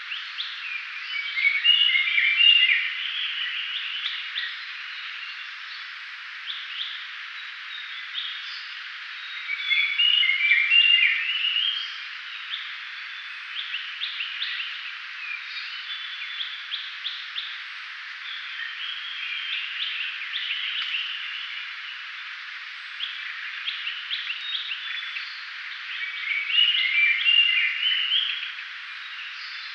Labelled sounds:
Dapple-throat (Arcanator orostruthus)
- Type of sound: song